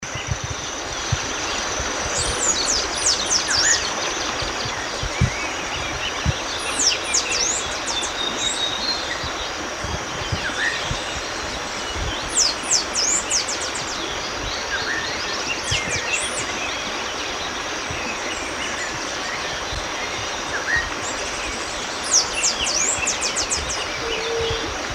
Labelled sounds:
Black-capped Sparrow (Arremon abeillei)
- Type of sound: song
- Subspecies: abeillei
- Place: Manabí: Río Ayampe, Ecuador
- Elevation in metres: 50
- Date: 2003-01-16 07:10